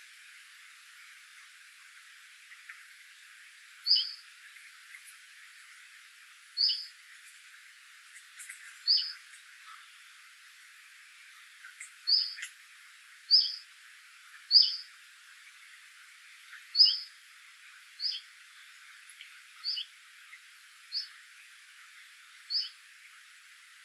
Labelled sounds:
Common Chiffchaff (Phylloscopus collybita)
- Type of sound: call